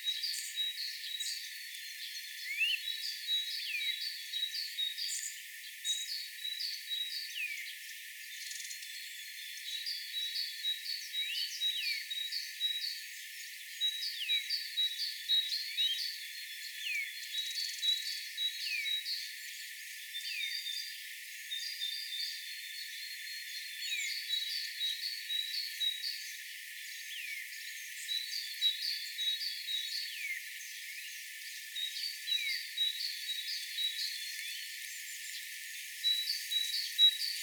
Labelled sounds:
Eurasian Nuthatch (Sitta europaea)
- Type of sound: call